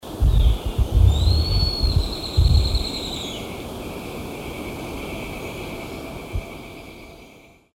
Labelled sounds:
Scarlet-breasted Fruiteater (Pipreola frontalis)
- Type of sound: song
- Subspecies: squamipectus
- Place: Morona-Santiago: w-slope Cord. de Cutucú, Ecuador
- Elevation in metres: 1490
- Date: 2002-08-19 08:00